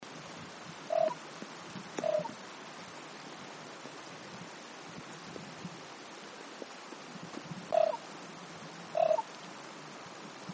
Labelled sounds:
Northern Raven (Corvus corax)
- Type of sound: call
- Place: Agashashok River, Noatak National Preserve, Alaska, United States
- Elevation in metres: 89
- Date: 2013-08-02 16:30